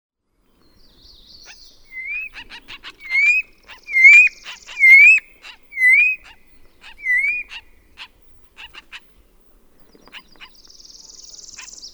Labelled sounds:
Canada Jay (Perisoreus canadensis)
- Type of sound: call
- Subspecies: canadensis
- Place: East Inlet Road, Coos Co., New Hampshire, United States
- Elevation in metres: 595
- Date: 2010-05-29 8:30
- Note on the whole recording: Various calls from a family group. Whistled sounds from adults, most rasping/noisier calls made by juveniles